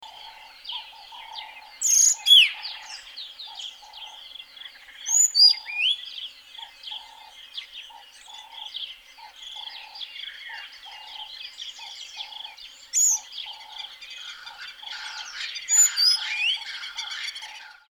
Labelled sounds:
Southern Black Flycatcher (Melaenornis pammelaina)
- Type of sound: song
- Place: Masuku Lodge, Choma, Southern, Zambia
- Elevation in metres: 1200
- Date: 2022-10-22 08:00